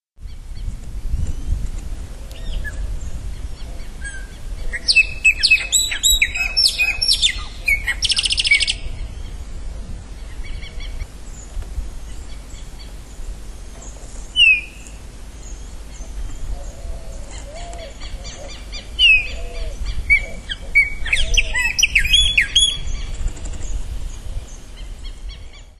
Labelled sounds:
Chopi Blackbird (Gnorimopsar chopi)
- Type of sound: song
- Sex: male
- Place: Carumbé R31, Departamento de Salto, Uruguay
- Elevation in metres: 240
- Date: 2022-01-30 17:30